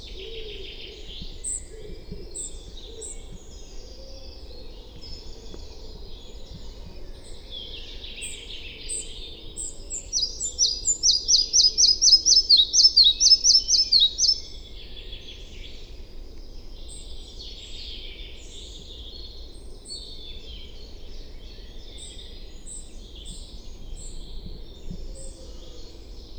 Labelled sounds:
Red-breasted Flycatcher (Ficedula parva)
- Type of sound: song